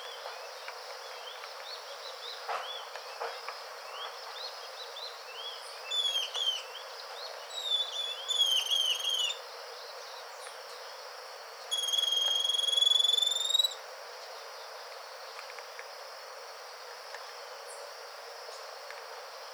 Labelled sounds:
Chestnut-crowned Becard (Pachyramphus castaneus)
- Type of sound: song